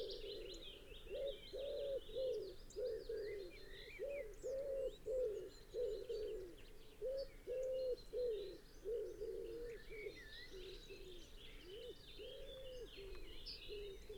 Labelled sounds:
Willow Warbler (Phylloscopus trochilus)
- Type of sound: song